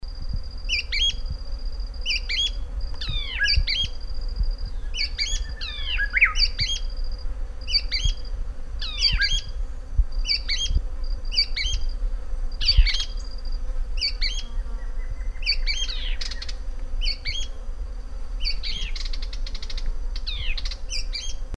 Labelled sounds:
Sooty-fronted Spinetail (Synallaxis frontalis)
- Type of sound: song
- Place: Marliéria, Marliéria, Minas Gerais, Brazil
- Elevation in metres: 550
- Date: 2015-07-31 10:00